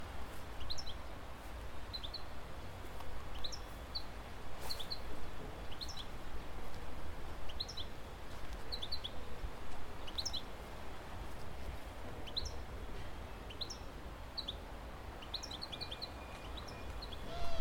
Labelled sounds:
European Goldfinch (Carduelis carduelis)
- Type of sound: call, subsong
- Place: Baix Camp (near Cambrils), Tarragona, Catalunya, Spain
- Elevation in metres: 0
- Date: 2020-06-11 11:30